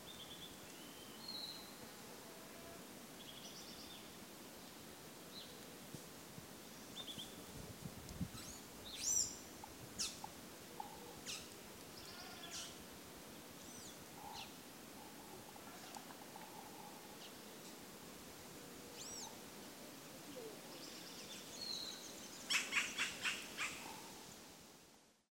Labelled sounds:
Yellow-rumped Cacique (Cacicus cela)